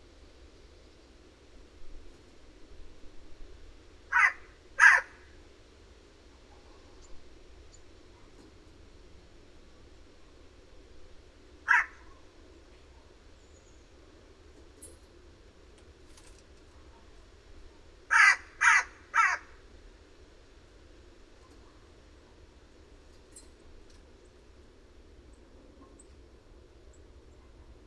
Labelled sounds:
Eurasian Jay (Garrulus glandarius)